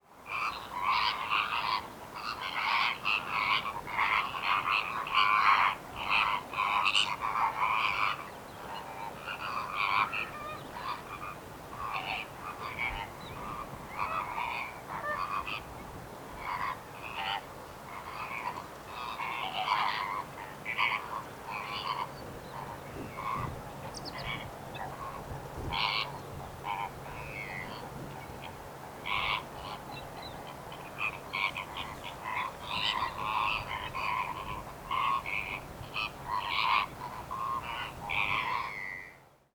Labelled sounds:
Greater Flamingo (Phoenicopterus roseus)
- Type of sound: flight call
- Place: Salinas da Ribeira do Almargem, Tavira, Faro, Portugal
- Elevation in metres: 0
- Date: 2020-09-27 19:15